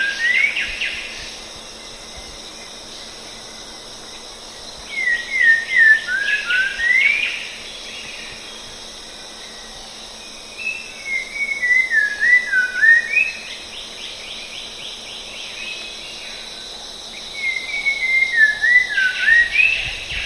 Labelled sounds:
Rufous-tailed Shama (Copsychus pyrropygus)
- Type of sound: song